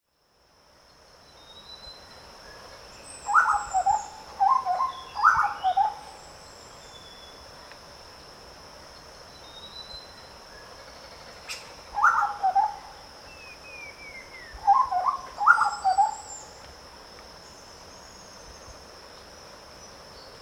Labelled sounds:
Large Scimitar Babbler (Erythrogenys hypoleucos)
- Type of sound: song
- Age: adult
- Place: The Paddock, Fraser's Hill, Pahang, Malaysia
- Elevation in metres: 1200
- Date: 2019-06-14 09:15